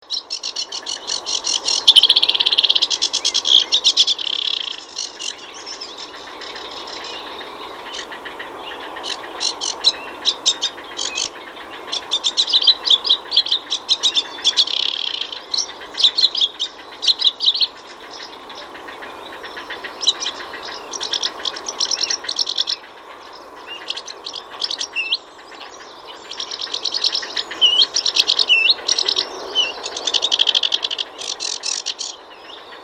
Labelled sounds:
Sedge Warbler (Acrocephalus schoenobaenus)
- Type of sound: song
- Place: Wilden, Worcestershire, England, United Kingdom
- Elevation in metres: 30
- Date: 2021-04-26 09:00